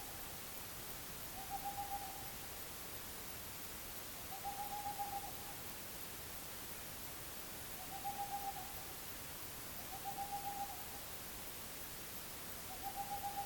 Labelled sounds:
Boreal Owl (Aegolius funereus)